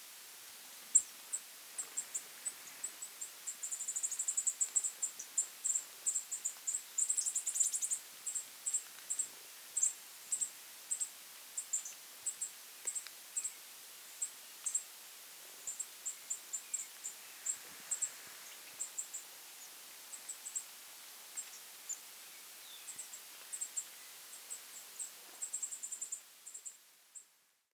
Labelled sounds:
Orange-crowned Warbler (Leiothlypis celata)
- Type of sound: call